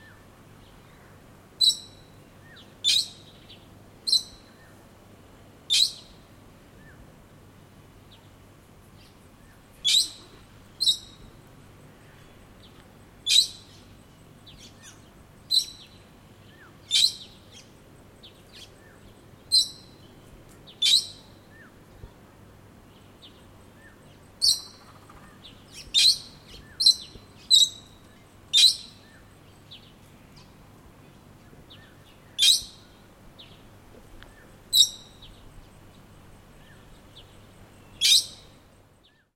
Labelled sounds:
Brown-headed Parrot (Poicephalus cryptoxanthus)
- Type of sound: call